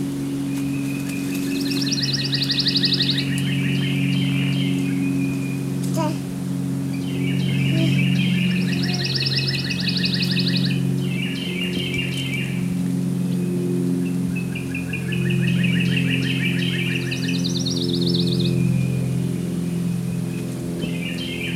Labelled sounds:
Pine Warbler (Setophaga pinus)
- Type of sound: song